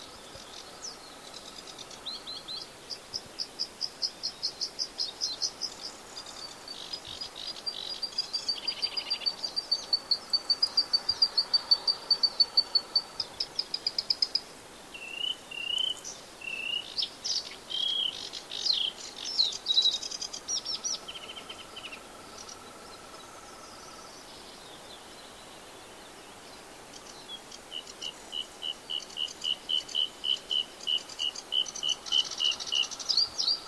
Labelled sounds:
Bluethroat (Luscinia svecica)
- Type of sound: song